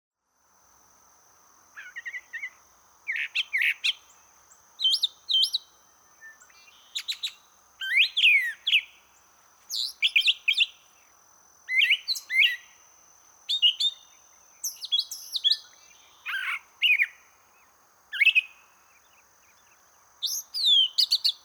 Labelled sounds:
Brown Thrasher (Toxostoma rufum)
- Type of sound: song
- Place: Canaveral Marsh Conservation Area, Titusville, Brevard County, Florida, United States
- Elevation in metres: 0
- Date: 2014-03-24 09:02